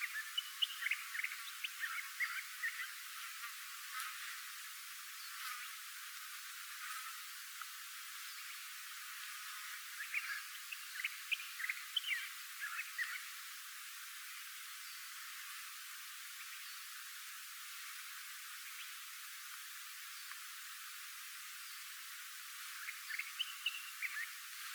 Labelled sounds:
Curve-billed Thrasher (Toxostoma curvirostre)
- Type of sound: song